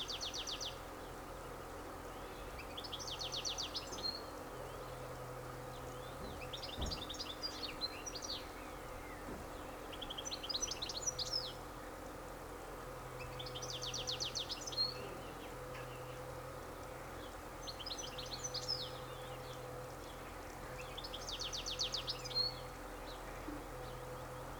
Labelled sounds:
European Goldfinch (Carduelis carduelis)